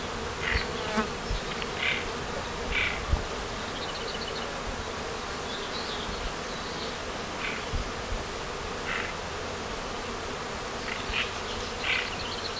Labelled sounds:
Great Reed Warbler (Acrocephalus arundinaceus)
- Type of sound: call
- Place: Gedser, Sewage plant and pump station on Søndre Boulvard, Denmark
- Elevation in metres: 2
- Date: 2014-06-02 15:03